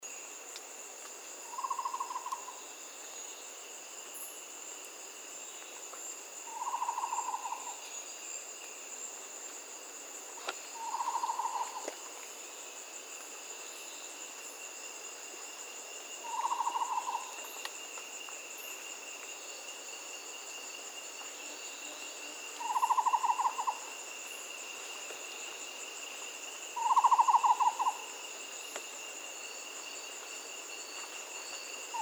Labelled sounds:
Thrush-like Antpitta (Myrmothera campanisona)
- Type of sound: call
- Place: Brownsberg, Suriname
- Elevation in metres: 460
- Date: 2011-03-16 15:10
- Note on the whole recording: Natural calls from a bird perched about 1.5m up on horizontal trunk in moderate understory of humid terra firme